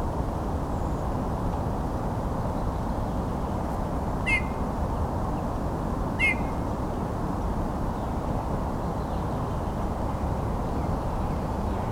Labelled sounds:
Eurasian Bullfinch (Pyrrhula pyrrhula)